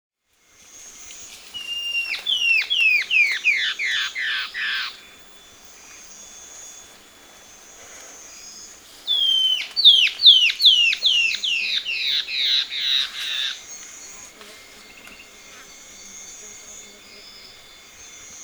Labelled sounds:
Bare-eyed Antbird (Rhegmatorhina gymnops)
- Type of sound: song
- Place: Cristalino Jungle Lodge, MT, Brazil
- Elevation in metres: 200
- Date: 2011-08-10 9:55